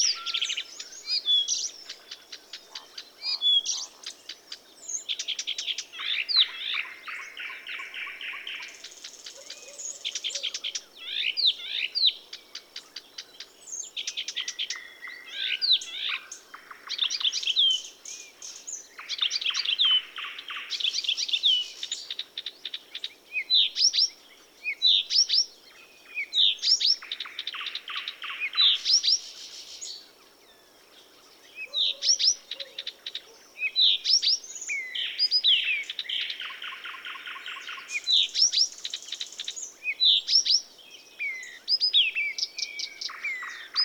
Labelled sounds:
Blyth's Reed Warbler (Acrocephalus dumetorum)